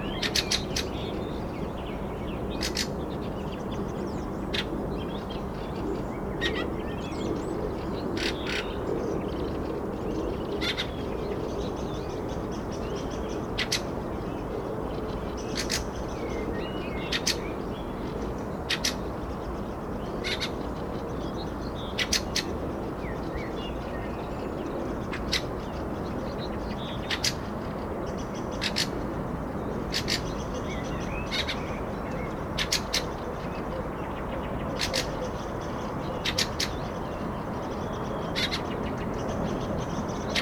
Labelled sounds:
Fieldfare (Turdus pilaris)